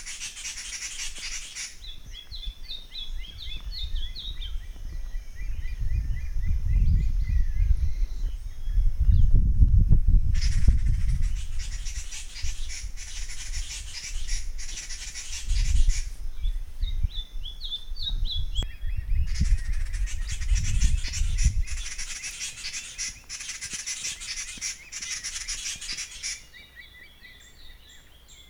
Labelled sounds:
Band-backed Wren (Campylorhynchus zonatus)
- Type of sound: song